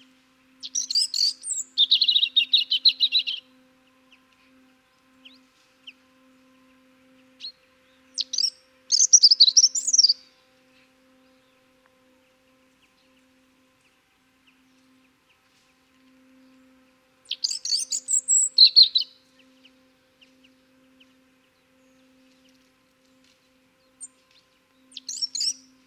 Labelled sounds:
European Robin (Erithacus rubecula)